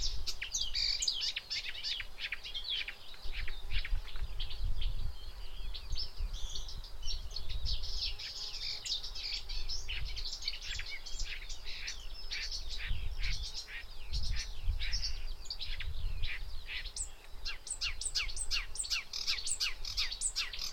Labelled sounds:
Marsh Warbler (Acrocephalus palustris)
- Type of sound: song